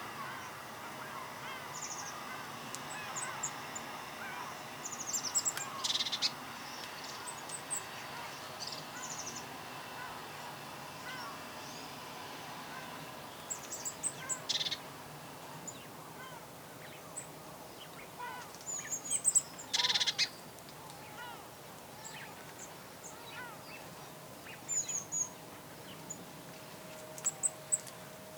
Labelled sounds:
Eurasian Blue Tit (Cyanistes caeruleus)
- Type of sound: call